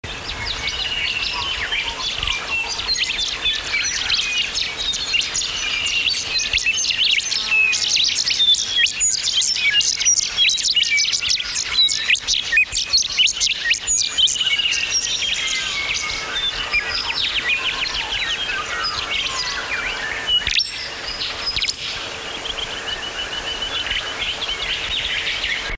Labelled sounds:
Rufous Songlark (Cincloramphus mathewsi)
- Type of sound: song
- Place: Wollemi National Park (near Nullo Mountain), New South Wales, Australia
- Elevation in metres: 650
- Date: 1988-10-22 08:30